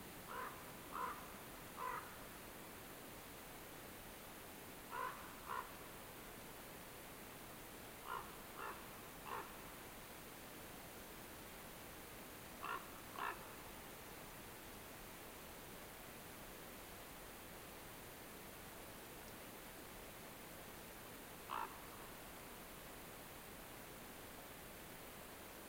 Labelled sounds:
Northern Raven (Corvus corax)
- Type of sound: call
- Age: adult
- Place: Dubrava, Brescki rajon, Brest Region, Belarus
- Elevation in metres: 160
- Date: 2021-09-03 06:20